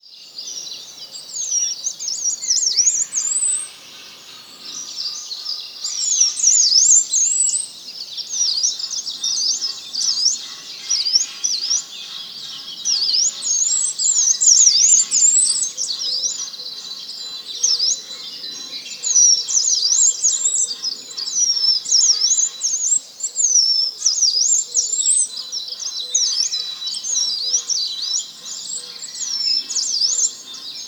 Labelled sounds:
Yellow-browed Warbler (Phylloscopus inornatus)
- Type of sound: song
- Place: Loosduinen, Den Haag, Zuid-Holland, Netherlands
- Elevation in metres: 0
- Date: 2019-04-06 07:35